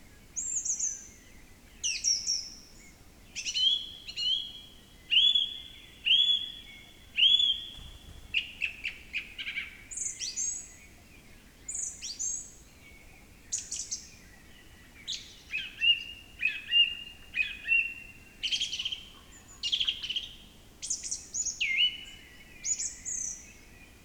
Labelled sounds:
Song Thrush (Turdus philomelos)
- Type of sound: song